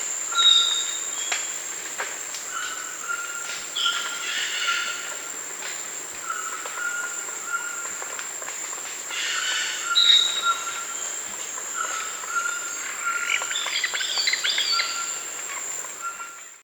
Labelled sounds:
White-bellied Parrot (Pionites leucogaster)
- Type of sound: song